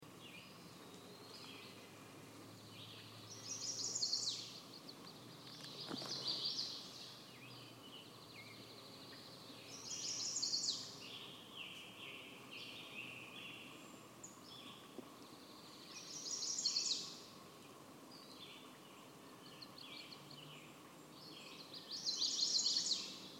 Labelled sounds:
Chestnut-sided Warbler (Setophaga pensylvanica)
- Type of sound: song
- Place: Danby (near Spencer), Tompkins County, New York, United States
- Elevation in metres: 460
- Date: 2020-06-05 07:30